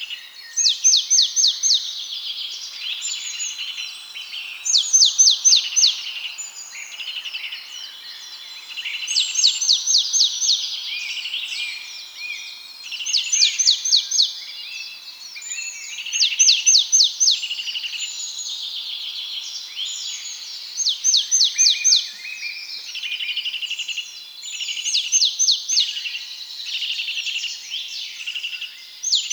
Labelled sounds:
Marsh Tit (Poecile palustris)
- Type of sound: song